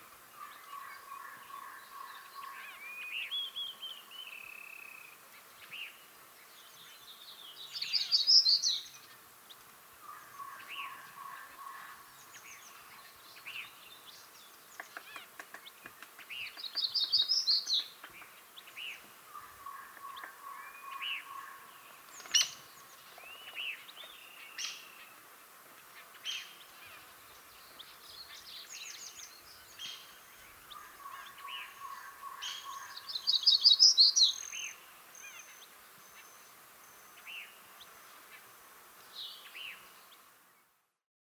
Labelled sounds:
Arizona Woodpecker (Leuconotopicus arizonae)
- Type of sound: call